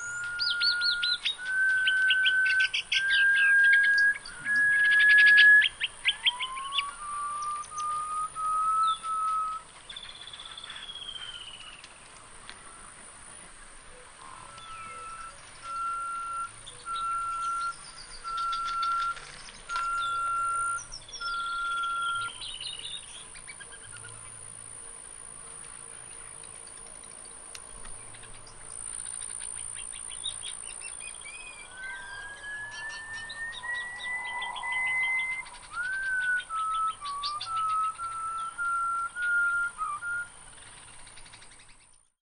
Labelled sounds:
Blue-shouldered Robin-Chat (Cossypha cyanocampter)
- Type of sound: song
- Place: Atewa Farmbush, Sagyimase, Ghana
- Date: 2022-03-12 11:00
- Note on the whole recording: Song including mimicry, of two birds